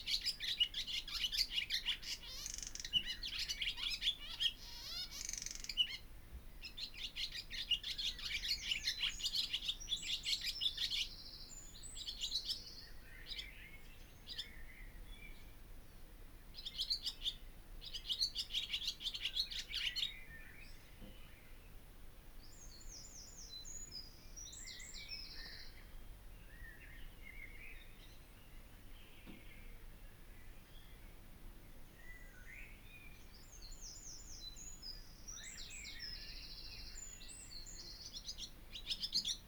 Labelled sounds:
Barn Swallow (Hirundo rustica)
- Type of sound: song